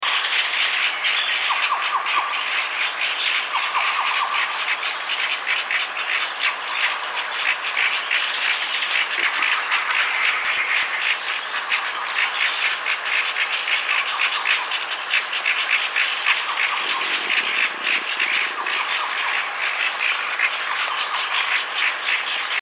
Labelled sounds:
Long-billed Bernieria (Bernieria madagascariensis)
- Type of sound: call
- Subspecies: incelebris
- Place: Ampijoroa Station, Ankarafonsika NP, Mahajanga Prov., Madagascar
- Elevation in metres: 120
- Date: 2010-11-22 5:14